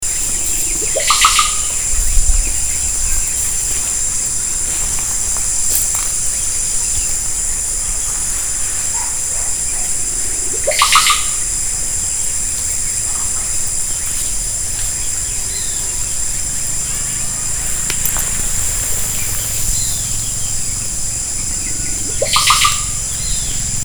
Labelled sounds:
Russet-backed Oropendola (Psarocolius angustifrons)
- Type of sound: song
- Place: Finca San Jorge, Morelia/Caquetá, Colombia
- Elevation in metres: 240
- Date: 2020-05-22 09:00